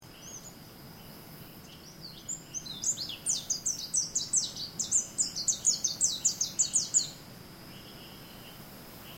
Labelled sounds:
Warbling White-eye (Zosterops japonicus)
- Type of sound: song
- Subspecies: pectoralis
- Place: Negros; Mt. Talinas area, near Valencia, Philippines
- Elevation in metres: 1250
- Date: 2010-05-09
- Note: Previously published on AVoCet as AV10839. Certainty: 100%. ID determined by: not specifically indicated; recordist normally sees birds recorded and indicates if any question. GPS: recordist's estimate